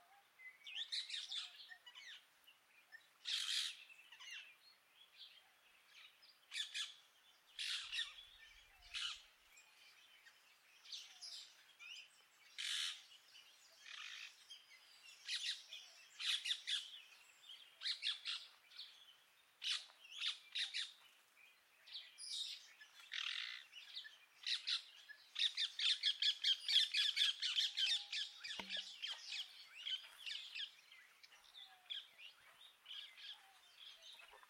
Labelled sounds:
Rose-ringed Parakeet (Psittacula krameri)
- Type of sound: song